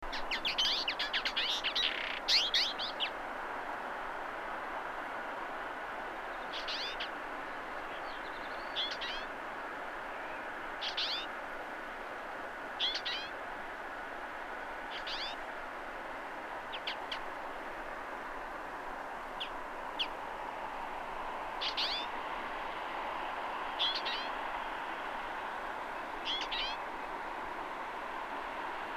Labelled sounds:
Twite (Linaria flavirostris)
- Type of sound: call, song
- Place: Elangash, Altai Republic, Russian Federation
- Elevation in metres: 2400
- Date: 2010-06-23 09:00